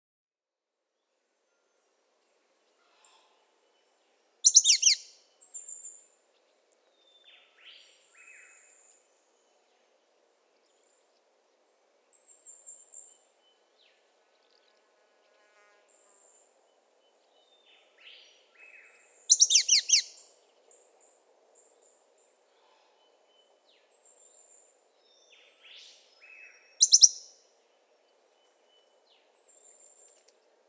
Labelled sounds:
Crescent Honeyeater (Phylidonyris pyrrhopterus)
- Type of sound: call, song
- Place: Lune River, Huon Valley Council, Tasmania, Australia
- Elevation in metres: 50
- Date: 2020-11-18 08:00